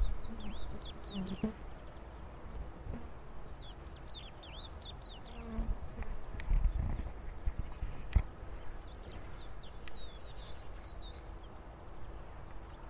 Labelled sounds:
Crested Lark (Galerida cristata)